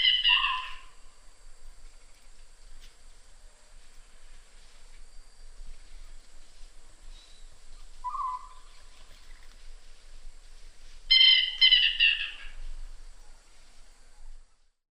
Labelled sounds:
White-throated Francolin (Campocolinus albogularis)